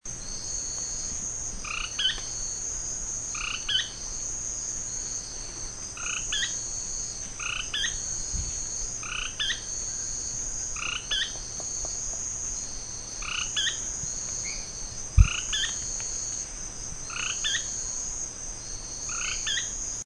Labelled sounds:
Chestnut-throated Spinetail (Synallaxis cherriei)
- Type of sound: song
- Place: Serra dos Carajás, PA, Brazil
- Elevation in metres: 700
- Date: 2008-02-18 16:30
- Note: edge of land forest